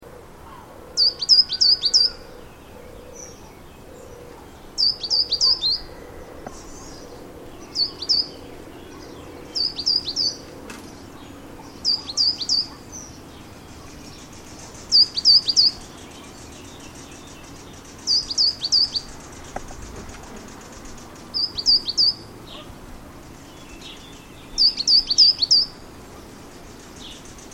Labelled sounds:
Coal Tit (Periparus ater)
- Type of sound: song
- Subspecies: vieirae
- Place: Enseada de Espiñeiro, Arousa, Pontevedra, Galicia, Spain
- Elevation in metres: 0
- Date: 2021-07-10 09:30